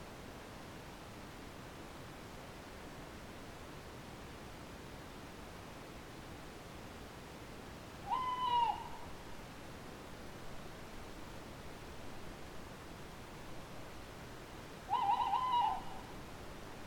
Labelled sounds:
Tawny Owl (Strix aluco)